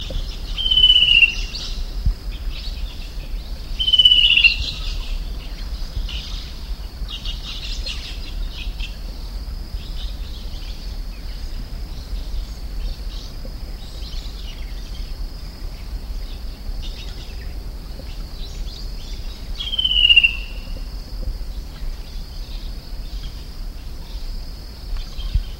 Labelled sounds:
Chestnut-breasted Cuckoo (Cacomantis castaneiventris)
- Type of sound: song
- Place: Mile 50, Freeport, Papua, Indonesia
- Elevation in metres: 1600
- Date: 1997-02-08 06:28